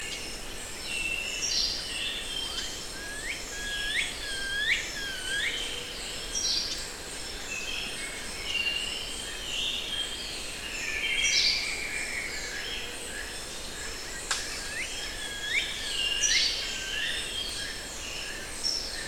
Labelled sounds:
Northern Barred Woodcreeper (Dendrocolaptes sanctithomae)